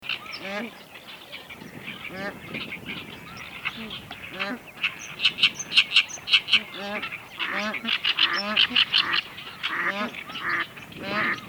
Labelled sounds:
Oriental Reed Warbler (Acrocephalus orientalis)
- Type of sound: song
- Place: Elsen Tasarkhai wetland, Tariat, Arkhangai, Mongolia
- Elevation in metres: 2100
- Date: 2017-06-02 11:53